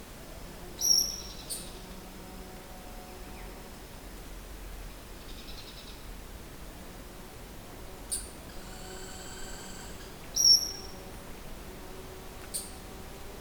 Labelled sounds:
Yellow-olive Flatbill (Tolmomyias sulphurescens)
- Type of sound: call, song
- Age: adult
- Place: Taquaral de Goiás, Taquaral de Goiás, Goiás, Brazil
- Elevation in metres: 750
- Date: 2023-07-20 10:21
- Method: in the hand